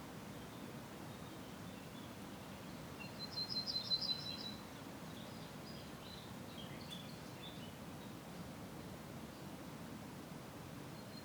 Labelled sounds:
Yellowhammer (Emberiza citrinella)